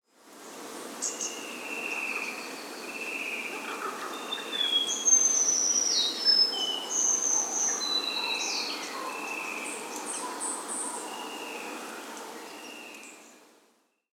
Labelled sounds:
Scrubtit (Acanthornis magna)
- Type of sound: song
- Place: Nietta, Central Coast Council, Tasmania, Australia
- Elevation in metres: 500
- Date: 2020-11-24 09:00